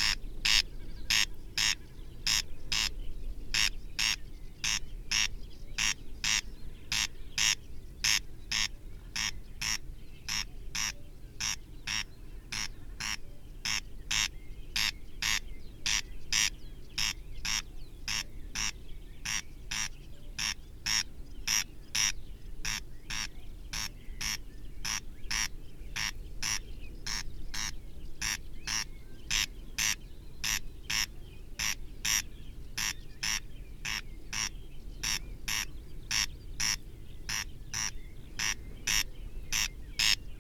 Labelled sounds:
Corn Crake (Crex crex)
- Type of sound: song